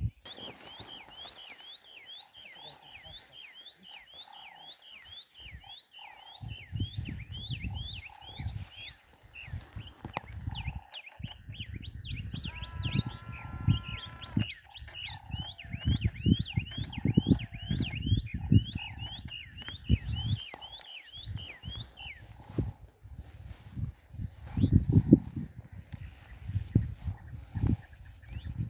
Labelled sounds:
Karamoja Apalis (Apalis karamojae)